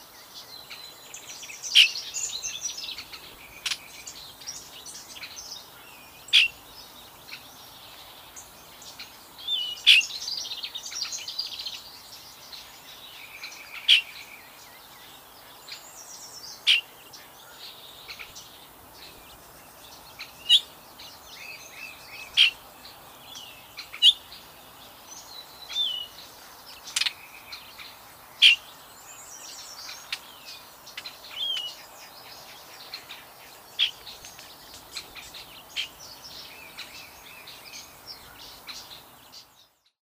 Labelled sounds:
Hooded Oriole (Icterus cucullatus)
- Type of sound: call